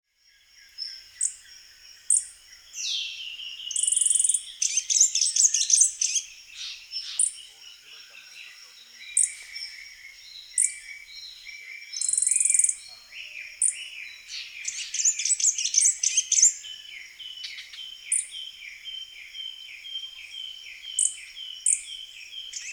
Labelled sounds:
Chestnut-backed Sparrow-Weaver (Plocepasser rufoscapulatus)
- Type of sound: call, song
- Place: Mwekera Forestry College, Kitwe, Copperbelt, Zambia
- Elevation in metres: 1200
- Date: 2021-10-24 07:00
- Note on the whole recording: From top of tree